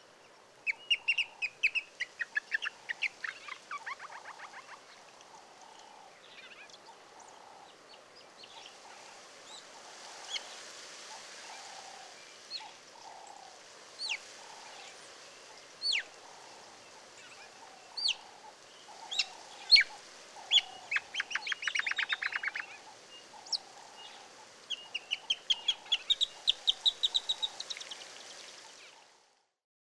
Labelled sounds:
Kalahari Scrub Robin (Cercotrichas paena)
- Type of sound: song